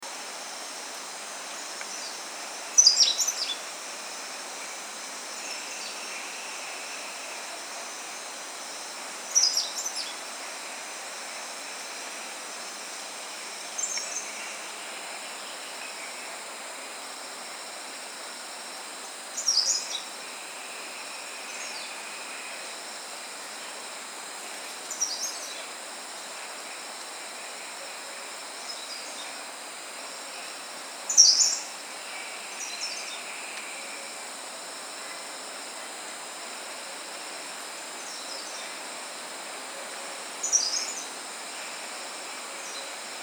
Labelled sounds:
Mountain Leaf Warbler (Phylloscopus trivirgatus)
- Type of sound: song
- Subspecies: trivirgatus
- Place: Gunung Rinjani, above Senaru, Lombok, West Nusa Tenggara, Indonesia
- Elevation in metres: 1200
- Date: 2012-11-14 07:40
- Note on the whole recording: There seem to be at least two different birds singing on this track. These are different individuals to XC166714 (recorded at similar time at the same location)